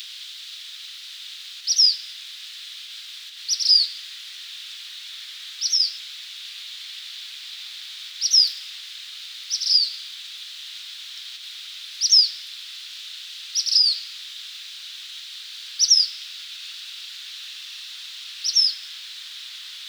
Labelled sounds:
Black Phoebe (Sayornis nigricans)
- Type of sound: song
- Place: Boulder, Colorado, United States
- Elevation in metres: 1600
- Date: 2016-04-19 09:06
- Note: Near a loud road and fairly loud creek, so low-frequency sound filtered out. Black Phoebe was until a few years ago accidental this far north east of the Rockies; however, its range appears to be expanding